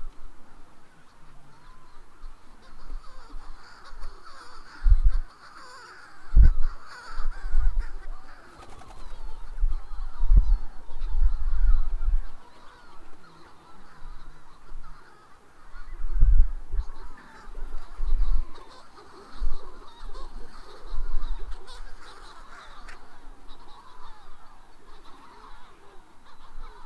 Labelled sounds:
Manx Shearwater (Puffinus puffinus)